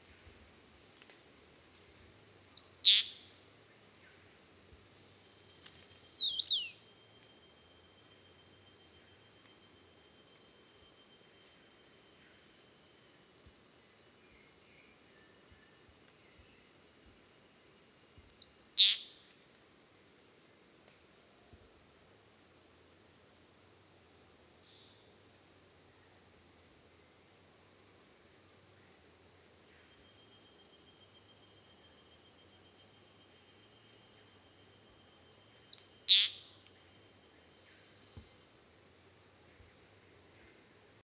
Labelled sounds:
Red-headed Manakin (Ceratopipra rubrocapilla)